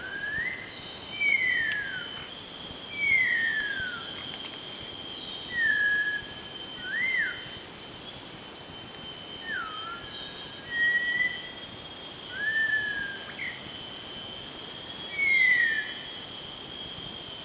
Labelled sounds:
Rufous-tailed Shama (Copsychus pyrropygus)
- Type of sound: song